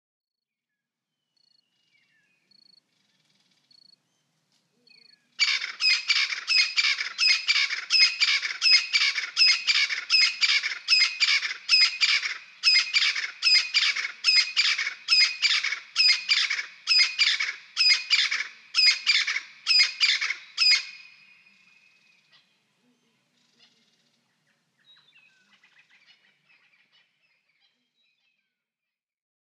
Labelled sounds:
Crested Francolin (Ortygornis sephaena)
- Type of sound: song
- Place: Manyeleti Game Reserve, South Africa
- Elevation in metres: 360
- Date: 2023-08-31 07:30